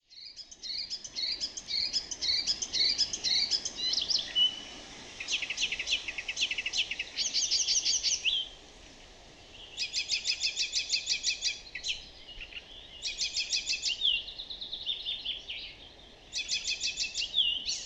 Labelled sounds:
Icterine Warbler (Hippolais icterina)
- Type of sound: song
- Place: Andbäcken, Vännäs Municipality, Västerbottens län, Sweden
- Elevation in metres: 80
- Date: 2023-05-25 10:00